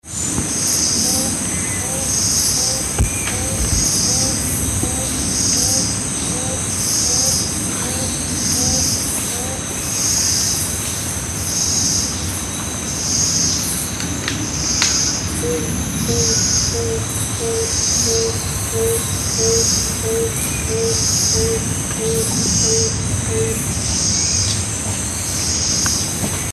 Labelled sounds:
Five-colored Barbet (Capito quinticolor)
- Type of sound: duet
- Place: Esmeraldas: right bank Rio Santiago, above Estero Pote 7 km E Playa de Oro, Ecuador
- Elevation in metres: 200
- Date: 2000-01-08 11:30